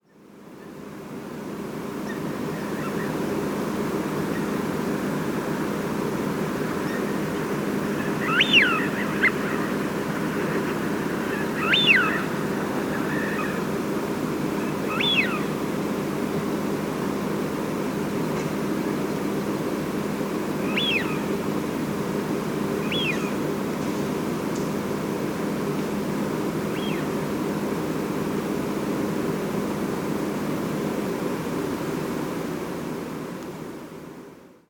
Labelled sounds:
Eurasian Wigeon (Mareca penelope)
- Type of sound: nocturnal flight call
- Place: Nävekvarn, Nyköping Municipality, Södermanlands län, Sweden
- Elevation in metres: 40
- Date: 2021-03-26 21:47